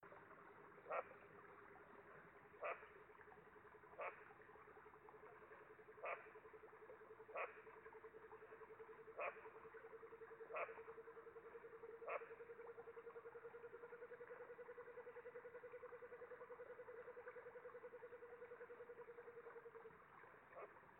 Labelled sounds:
White-fronted Scops Owl (Otus sagittatus)
- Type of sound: song
- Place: Kaeng Krachan National Park, Ban Krang, KM 15-18, Phetchaburi, Thailand
- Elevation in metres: 320
- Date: 2015-02-01 05:00